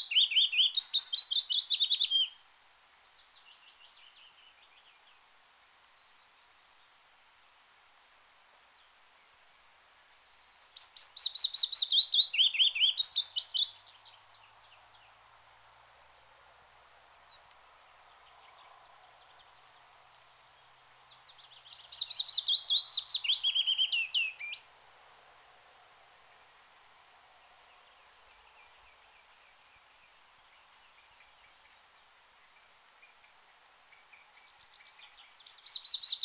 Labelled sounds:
Willow Warbler (Phylloscopus trochilus)
- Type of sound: song